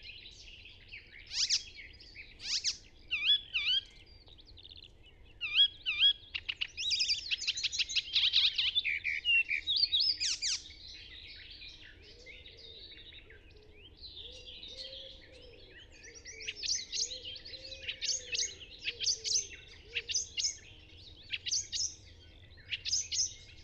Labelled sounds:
Icterine Warbler (Hippolais icterina)